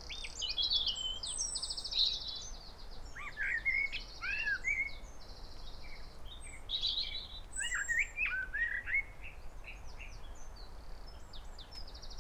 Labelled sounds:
Common Blackbird (Turdus merula)
- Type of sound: song